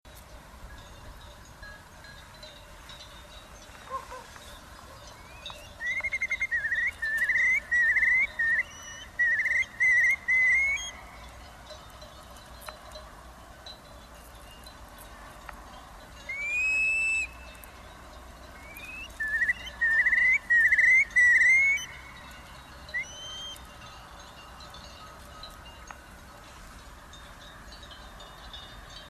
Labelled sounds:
Eurasian Whimbrel (Numenius phaeopus)
- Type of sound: song
- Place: Paul de Lagos, Lagos, Faro, Portugal
- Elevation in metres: 30
- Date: 2019-08-27 19:38